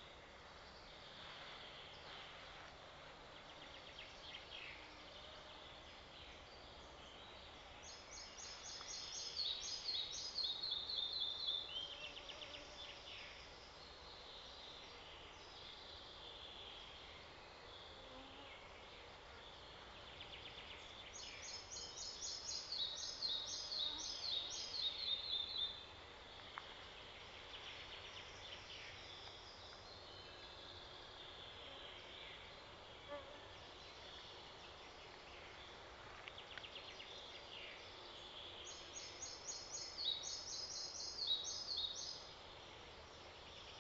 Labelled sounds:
Red-breasted Flycatcher (Ficedula parva)
- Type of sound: song